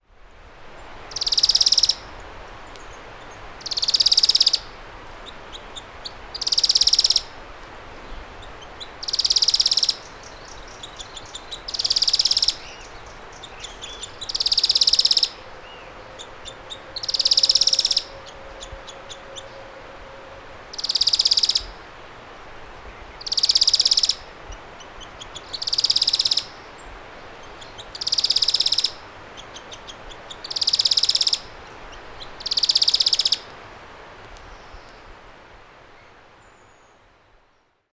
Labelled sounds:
Thorn-tailed Rayadito (Aphrastura spinicauda)
- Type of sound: song
- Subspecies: spinicauda
- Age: adult
- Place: Reserva Altos de Lircay, Maule, Chile
- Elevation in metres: 1400
- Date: 2023-10-12 10:12
- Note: Song given while foraging, creeping along tree trunks